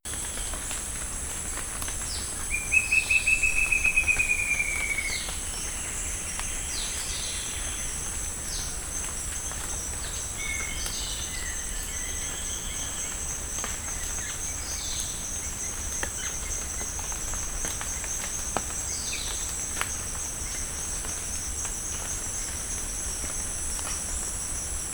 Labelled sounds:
Spot-crowned Antvireo (Dysithamnus puncticeps)
- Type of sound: song
- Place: Pipeline Road, Soberania National Park, Panama
- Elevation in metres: 70
- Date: 2017-05-06 07:35
- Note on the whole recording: This antvireo sang its typical song at 0:02, 0:51, and 1:30. More interestingly, it also sang a quiet,trilly version of its song many times in 10 minutes (e.g., 1:48, 1:55, 2:00, 2:09, 2:17), edited for length here. I only saw its silhouette, so I was unable to determine whether it was male or female